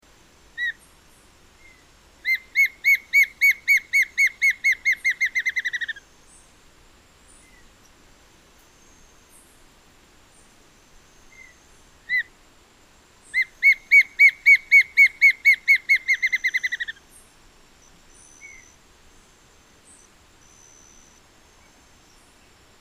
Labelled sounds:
Streak-crowned Antvireo (Dysithamnus striaticeps)
- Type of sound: song
- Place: Quebrada Gonzalez, Braulio Carrillo NP, Limon, Costa Rica
- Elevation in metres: 400
- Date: 2011-02-10 10:50
- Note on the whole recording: song from a male bird in response to playback